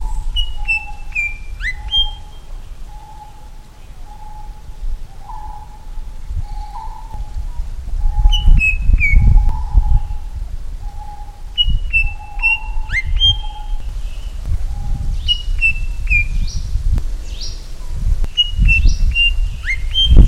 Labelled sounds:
White-browed Fantail (Rhipidura aureola)
- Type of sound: song
- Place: Supsadao, Thaplun, Nakorn Ratchasima, Thailand
- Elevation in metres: 300
- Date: 2015-02-21 12:00